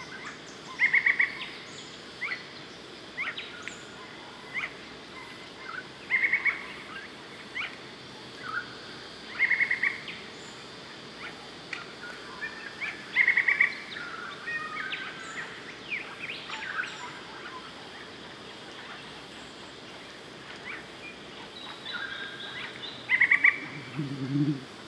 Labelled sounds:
Olive-backed Oriole (Oriolus sagittatus)
- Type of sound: call